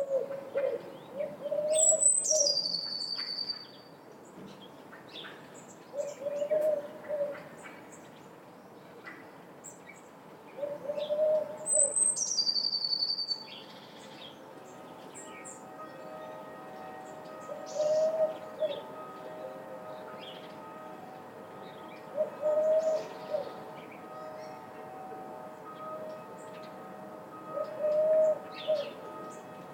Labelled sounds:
Eurasian Collared Dove (Streptopelia decaocto)
- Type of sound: song